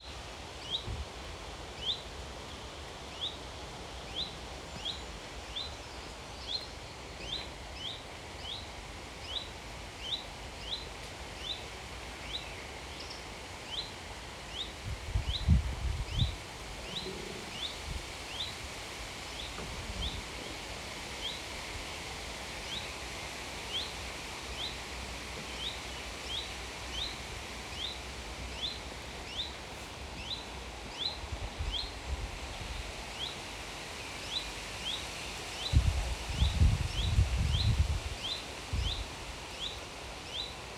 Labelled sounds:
Common Redstart (Phoenicurus phoenicurus)
- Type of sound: call
- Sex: male
- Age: adult
- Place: Apex Lake (near Burnham-on-Sea), Somerset, England, United Kingdom
- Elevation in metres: 10
- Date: 2023-05-31 18:32